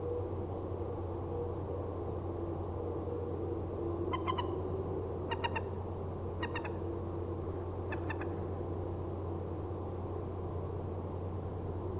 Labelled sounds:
Common Moorhen (Gallinula chloropus)
- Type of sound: nocturnal flight call
- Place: North Leigh, United Kingdom
- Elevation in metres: 140
- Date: 2022-04-11 01:30